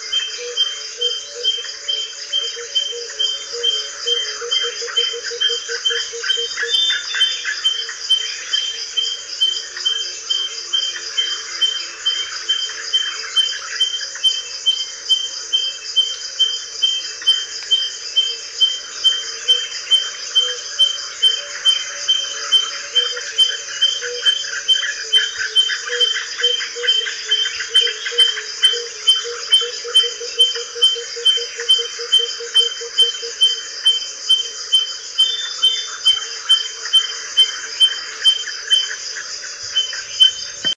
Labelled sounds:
West African Wattle-eye (Platysteira hormophora)
- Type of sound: song